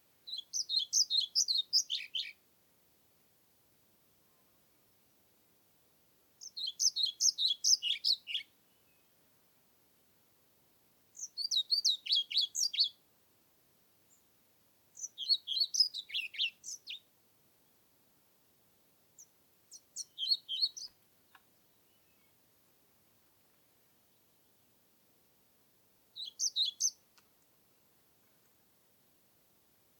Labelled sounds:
European Pied Flycatcher (Ficedula hypoleuca)
- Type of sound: song